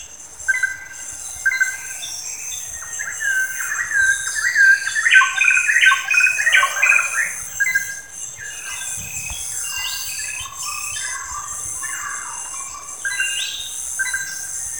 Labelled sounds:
Greater Racket-tailed Drongo (Dicrurus paradiseus)
- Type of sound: call
- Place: Johor (near Mersing), Johor, Malaysia
- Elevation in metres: 0
- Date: 2017-08-19 07:40